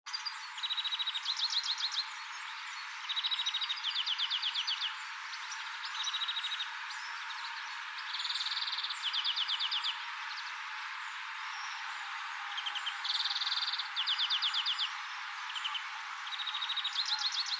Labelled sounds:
European Greenfinch (Chloris chloris)
- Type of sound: song
- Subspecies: aurantiiventris
- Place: parque del alamillo, sevilla, andalucía, Spain
- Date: 2015-04-29